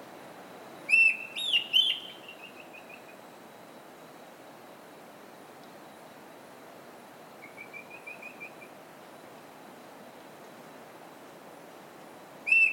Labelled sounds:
Cundinamarca Antpitta (Grallaria kaestneri)
- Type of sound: song